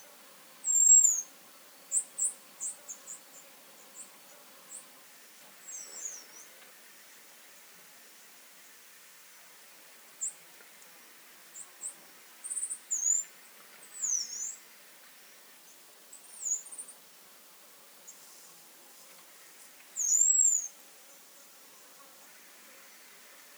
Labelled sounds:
Purplish-mantled Tanager (Iridosornis porphyrocephalus)
- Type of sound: call